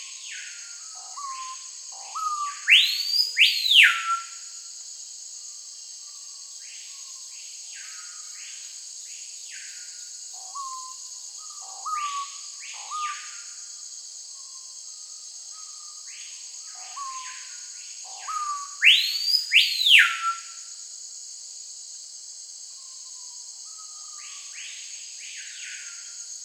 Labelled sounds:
Screaming Piha (Lipaugus vociferans)
- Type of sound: song
- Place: Reserva Natural Palmarí, Rio Javarí, AM, Brazil
- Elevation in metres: 80
- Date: 2020-10-11 08:30